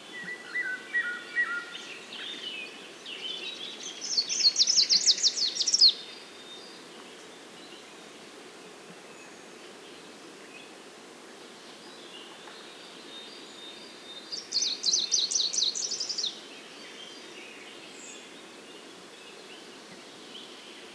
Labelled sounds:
Greenish Warbler (Phylloscopus trochiloides)
- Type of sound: song